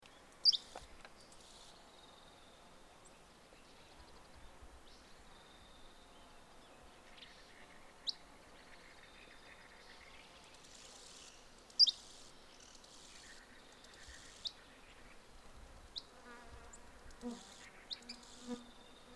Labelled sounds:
American Dusky Flycatcher (Empidonax oberholseri)
- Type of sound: call, song
- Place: Round Valley, Chiricahua Mountains, Cochise Co., Arizona, United States
- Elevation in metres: 1300
- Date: 2008-09-07
- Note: probably wintering bird, one of a series of recordings of it; giving the sil-lik song phrase; probably establishing a winter territory